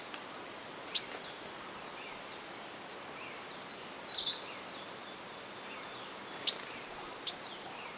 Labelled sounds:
Mrs. Gould's Sunbird (Aethopyga gouldiae)
- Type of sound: call
- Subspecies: annamensis
- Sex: male
- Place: Lạc Dương (near Thành phố Đà Lạt), Lạc Dương, Lâm Đồng, Vietnam
- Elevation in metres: 1900
- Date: 2018-03-29 11:20
- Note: One male in open area with dense vegetation at 1900m